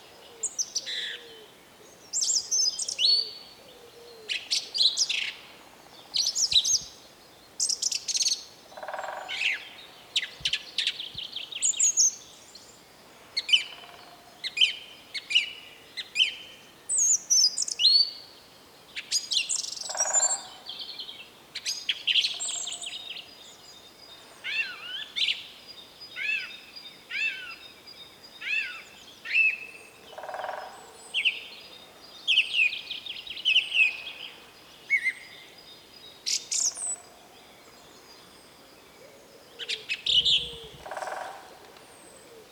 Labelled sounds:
Song Thrush (Turdus philomelos)
- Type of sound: song